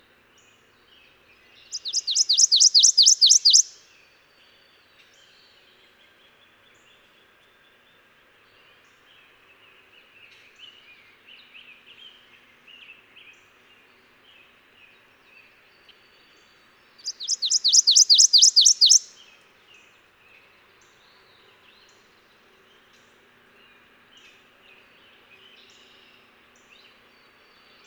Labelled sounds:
Prothonotary Warbler (Protonotaria citrea)
- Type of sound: song